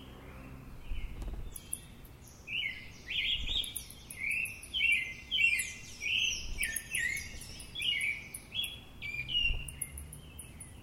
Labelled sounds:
Black-billed Thrush (Turdus ignobilis)
- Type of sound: dawn song